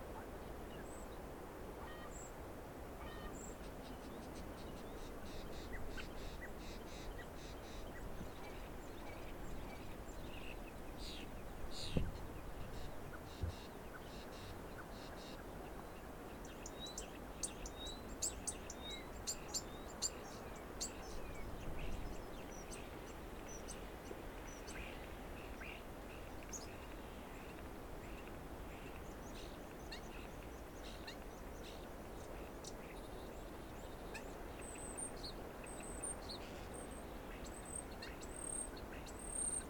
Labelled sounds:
Common Starling (Sturnus vulgaris)